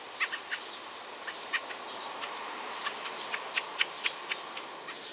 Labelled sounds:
Fieldfare (Turdus pilaris)
- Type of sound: alarm call, call, low call
- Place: Tartu, Tartu City, Tartu maakond, Estonia
- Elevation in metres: 70
- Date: 2020-07-06 11:00